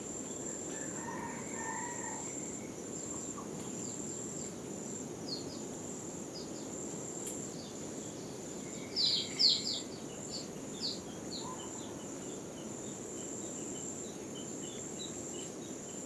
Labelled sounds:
Pacific Imperial Pigeon (Ducula pacifica)
- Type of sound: call